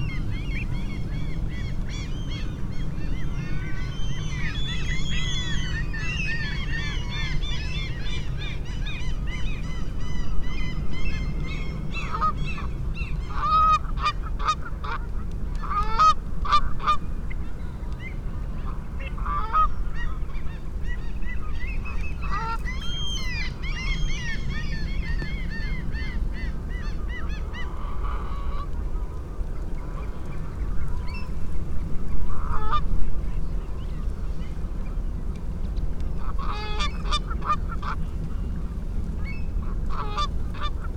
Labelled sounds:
Willow Warbler (Phylloscopus trochilus)
- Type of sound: song